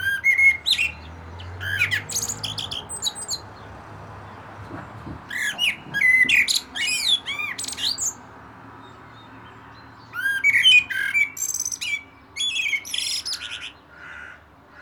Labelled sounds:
Common Blackbird (Turdus merula)
- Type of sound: song